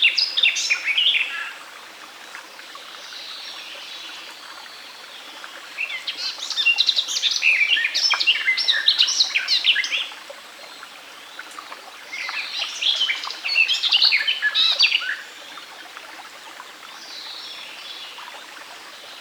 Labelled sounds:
Garden Warbler (Sylvia borin)
- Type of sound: song